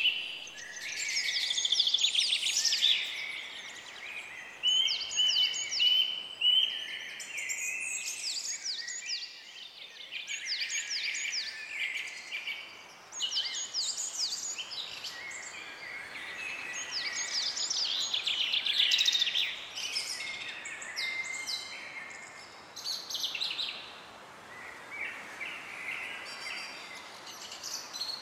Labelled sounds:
Common Chaffinch (Fringilla coelebs)
- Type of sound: song